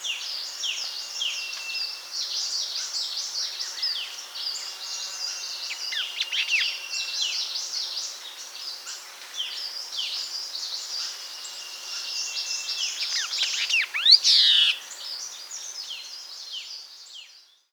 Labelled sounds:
Bar-throated Minla (Actinodura strigula)
- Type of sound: call